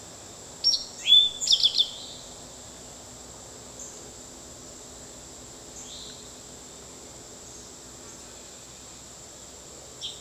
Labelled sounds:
Eastern Towhee (Pipilo erythrophthalmus)
- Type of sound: song
- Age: adult
- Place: Pittsburgh, Allegheny County, Pennsylvania, United States
- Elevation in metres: 340
- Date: 2011-08-08 13:30
- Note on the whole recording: No modification. Beechwood Farms Nature Reserve, but no exact coordinates within that. Same bird as on XC880411 and XC880412